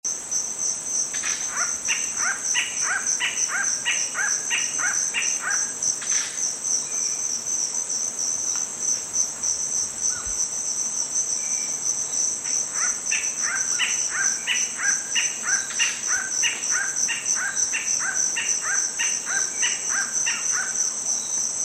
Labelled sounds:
Jet Antbird (Cercomacra nigricans)
- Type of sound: song
- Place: RNA El Paujil, Serrania de las Quinchas, Santander, Colombia
- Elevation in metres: 190
- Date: 2007-04-25
- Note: response to playback of its own voice